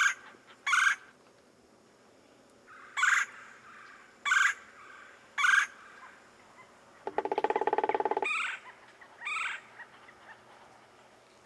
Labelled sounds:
Red-bellied Woodpecker (Melanerpes carolinus)